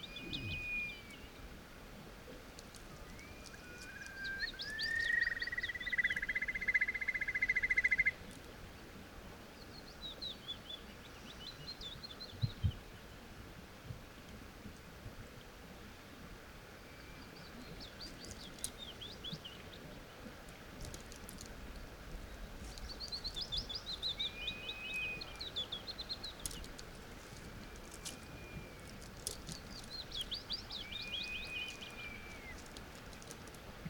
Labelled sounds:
Eurasian Whimbrel (Numenius phaeopus)
- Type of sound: song